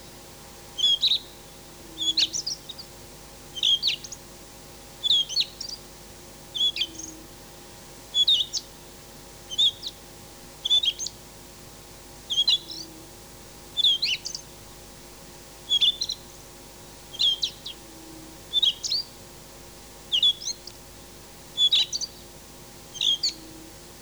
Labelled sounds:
Glossy-black Thrush (Turdus serranus)
- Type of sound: song